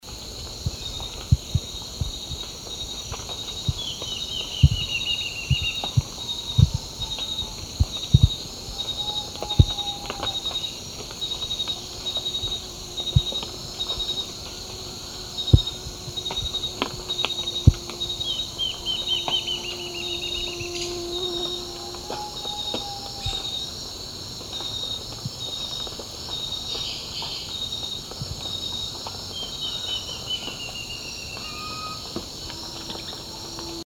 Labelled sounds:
Duida Woodcreeper (Lepidocolaptes duidae)
- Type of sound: song
- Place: Napo: El Para, E of Archidona, Ecuador
- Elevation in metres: 800
- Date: 2002-07-24 10:20